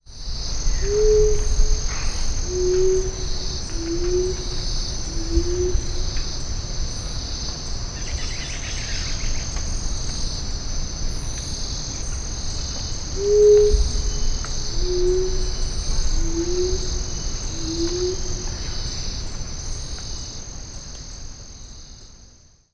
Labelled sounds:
Black-faced Coucal (Centropus melanops)
- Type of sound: song
- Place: PICOP, Philippines
- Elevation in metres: 150